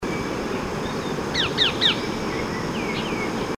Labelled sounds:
Grey-capped Flycatcher (Myiozetetes granadensis)
- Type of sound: call
- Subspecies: occidentalis
- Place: Esmeraldas: 7 km WNW Lita, Ecuador
- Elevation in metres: 750
- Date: 1992-08-21 09:00